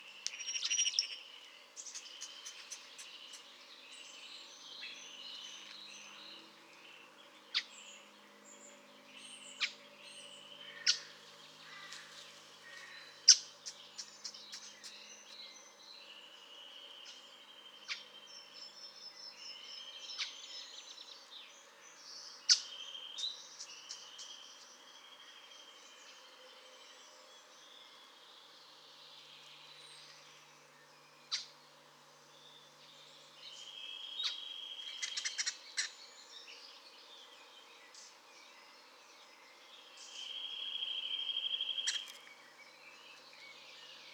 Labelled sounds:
Common Starling (Sturnus vulgaris)
- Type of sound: "coughing", call, flight call
- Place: Ville-d'Avray, Hauts-de-Seine, Île-de-France, France
- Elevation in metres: 130
- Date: 2020-03-24 06:30